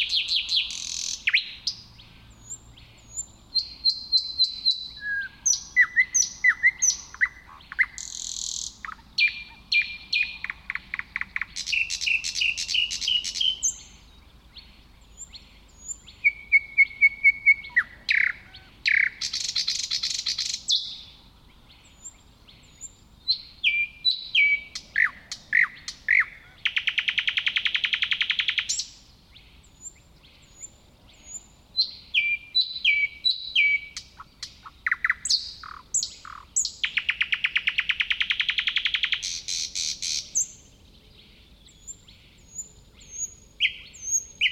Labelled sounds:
Thrush Nightingale (Luscinia luscinia)
- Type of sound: song